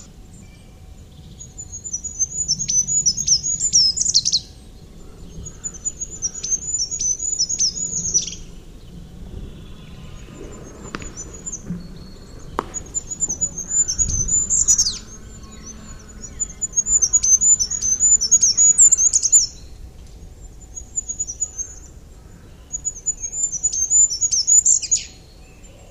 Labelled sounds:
Goldcrest (Regulus regulus)
- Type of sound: song